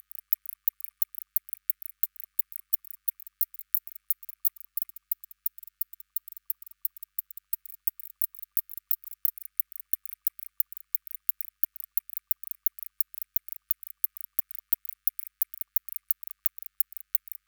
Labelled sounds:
Hvar Saw Bush-cricket (Barbitistes kaltenbachi)
- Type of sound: calling song